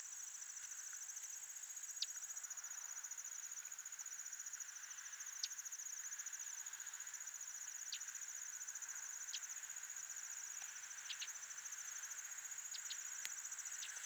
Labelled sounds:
Sedge Wren (Cistothorus stellaris)
- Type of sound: call
- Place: Upper Moreland Township (near Bryn Athyn), Montgomery County, Pennsylvania, United States
- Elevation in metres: 80
- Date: 2018-10-06 13:00